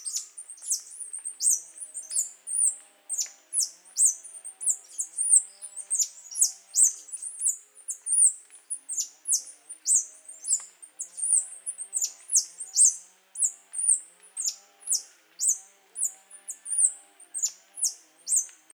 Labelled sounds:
Perija Brushfinch (Arremon perijanus)
- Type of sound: song